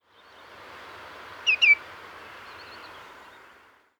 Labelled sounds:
Common Greenshank (Tringa nebularia)
- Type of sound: flight call
- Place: Ulsváhke, Hamarøy, Nordland, Norway
- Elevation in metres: 220
- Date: 2021-06-08 16:50